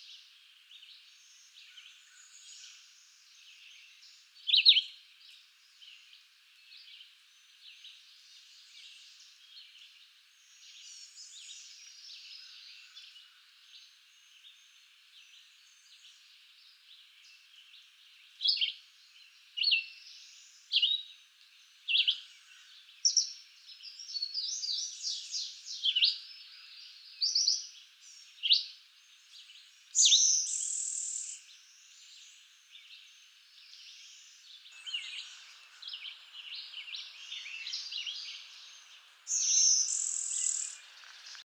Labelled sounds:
Blue-winged Warbler (Vermivora cyanoptera)
- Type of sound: song